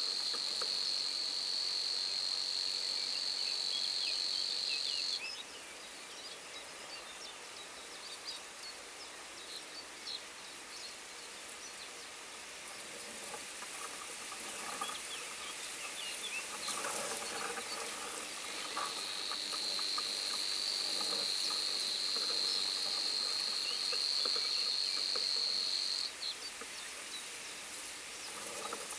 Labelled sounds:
Savi's Warbler (Locustella luscinioides)